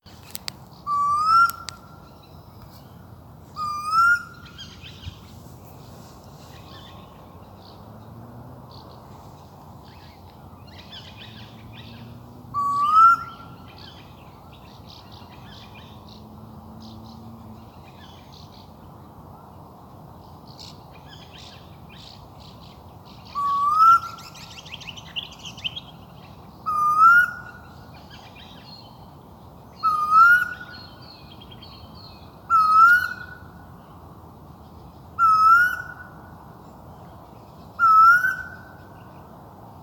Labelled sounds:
Pacific Koel (Eudynamys orientalis)
- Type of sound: call
- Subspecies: cyanocephalus
- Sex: male
- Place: Bundaberg Central, Bundaberg Regional, Queensland, Australia
- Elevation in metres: 10
- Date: 2020-10-01 06:52